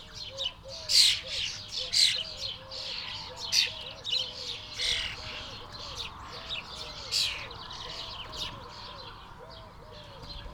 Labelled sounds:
Common Starling (Sturnus vulgaris)